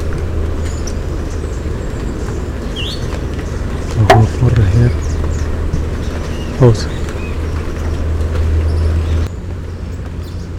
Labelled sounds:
Scaly-breasted Hummingbird (Phaeochroa cuvierii)
- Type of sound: song